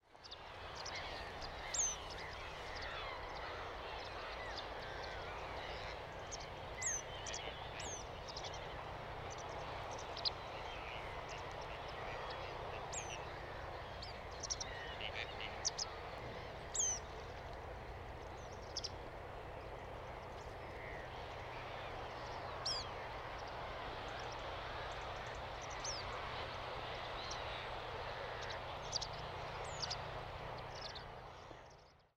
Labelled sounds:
Red-throated Pipit (Anthus cervinus)
- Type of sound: call
- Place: Ottenby, Öland, Sweden
- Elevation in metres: 0
- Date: 2022-09-26 09:00